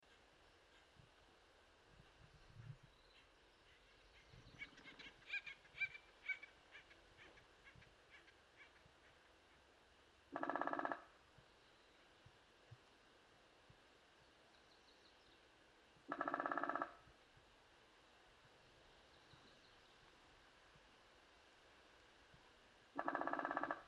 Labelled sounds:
Acorn Woodpecker (Melanerpes formicivorus)
- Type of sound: call, drumming
- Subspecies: formicivorus
- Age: adult
- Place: South Fork Cave Creek Canyon, Chiricahua Mountains, Cochise County, Arizona, United States
- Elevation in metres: 1500
- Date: 2020-04-28 06:52
- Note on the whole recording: energetic drumming, chasing, calling (including hoarse single calls) (? = Reek of Pieplow, who associates it with conflict), and interacting involving multiple groups of two or three birds; not at all sure what relationships within/between clans were being sorted out, but it was major; action was mostly occurring 10-20 m up in conifers, and was in all directions, so some things were on mic, some were not; interval altered at 17:45; a.k.a. M. f. aculeata; 1st of two recordings, the other is XC616752